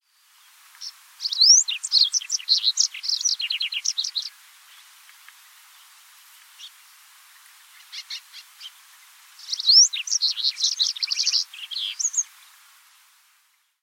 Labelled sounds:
Yellow Canary (Crithagra flaviventris)
- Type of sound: song
- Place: Mountain Zebra Park, Cradock, Eastern Cape, South Africa
- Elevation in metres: 1100
- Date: 2017-09-12 12:54
- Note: Male singing from the top of a tree